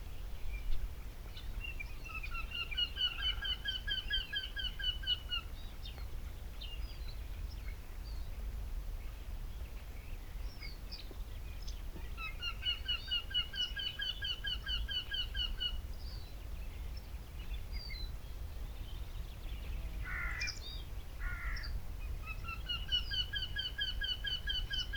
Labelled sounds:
Eurasian Wryneck (Jynx torquilla)
- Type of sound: song
- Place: Uppsala, Uppsala län, Sweden
- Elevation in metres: 10
- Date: 2022-04-30 09:30